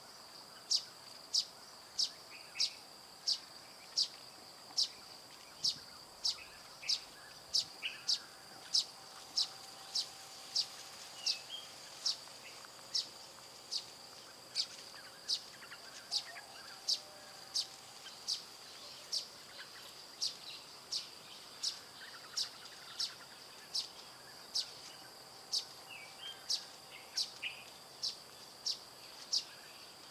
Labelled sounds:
Baya Weaver (Ploceus philippinus)
- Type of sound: call
- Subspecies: angelorum
- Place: Tambon Bang Kacha, Amphoe Mueang Chanthaburi, Chang Wat Chanthaburi, Thailand
- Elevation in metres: 0
- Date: 2019-08-19 09:24